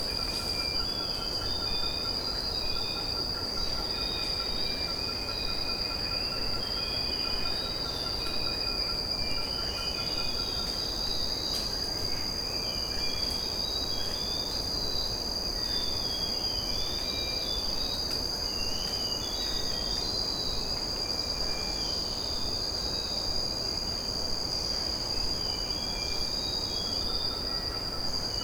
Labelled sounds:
Forest Robin (Stiphrornis erythrothorax)
- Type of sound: song
- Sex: male
- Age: adult
- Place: Mbam et Djerem National Park, WCS research station for Chimpanzee studies, main camp, Cameroon
- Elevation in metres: 750
- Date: 2019-03-05 06:30
- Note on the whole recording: Previoulsy labeled as Sheppardia cyornithopsis. Maybe a different male that the one that I recorded the previous day, because the distance between recordings is at least 350 meters based in my gps. Also in forest interior near the ground